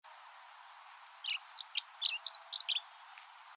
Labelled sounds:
Dunnock (Prunella modularis)
- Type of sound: song
- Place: Kidwelly, Carmarthenshire, Wales, United Kingdom
- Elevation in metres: 10
- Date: 2018-03-07 11:00